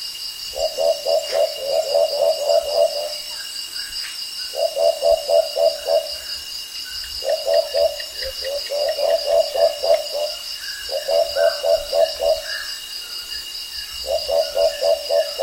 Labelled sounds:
Alor Boobook (Ninox plesseni)
- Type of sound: song